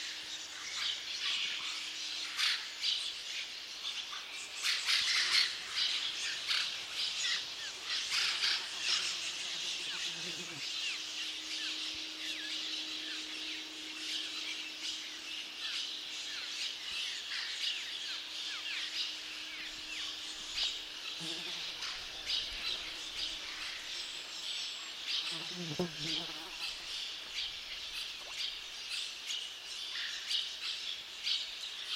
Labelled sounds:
American Cliff Swallow (Petrochelidon pyrrhonota)